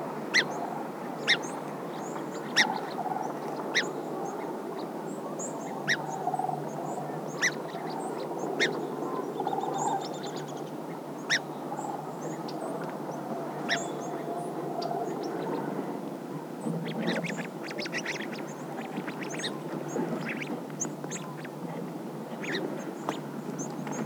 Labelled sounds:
Song Sparrow (Melospiza melodia)
- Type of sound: call